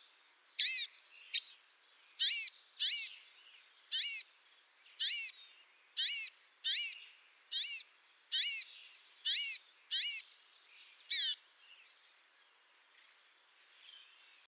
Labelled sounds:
Blue-grey Gnatcatcher (Polioptila caerulea)